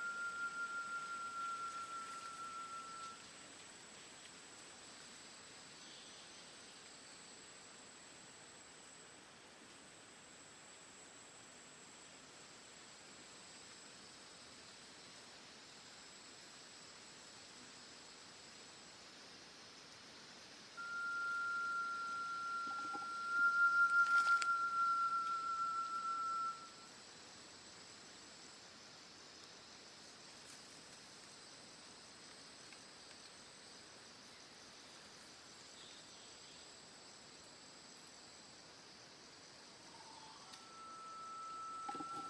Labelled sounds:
Brazilian Tinamou (Crypturellus strigulosus)
- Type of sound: song